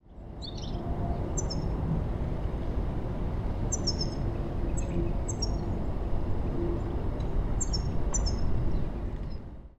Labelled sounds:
European Goldfinch (Carduelis carduelis)
- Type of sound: call
- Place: Arrondissement d'Orléans (near Chécy), Loiret, Centre-Val de Loire, France
- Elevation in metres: 110
- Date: 2023-12-19 10:30